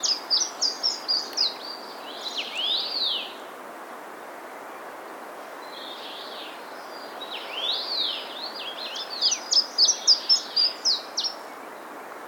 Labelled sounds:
Mountain Chiffchaff (Phylloscopus sindianus)
- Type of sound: song
- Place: Stepantsminda, Mtskheta-Mtianeti, Georgia
- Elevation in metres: 1900
- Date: 2023-05-13 14:00